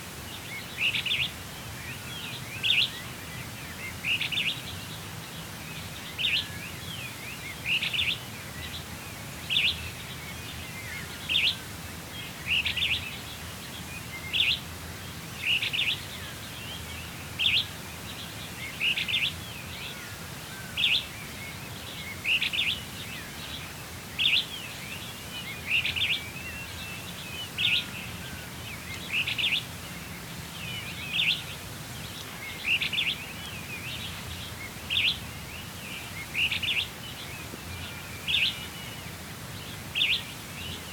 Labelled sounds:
White-crested Elaenia (Elaenia albiceps)
- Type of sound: dawn song